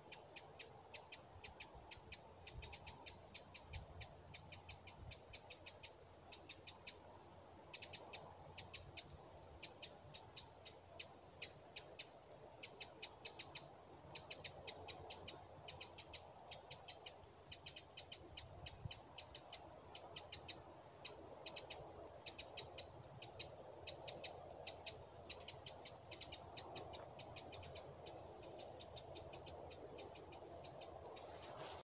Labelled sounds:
Eurasian Wren (Troglodytes troglodytes)
- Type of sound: alarm call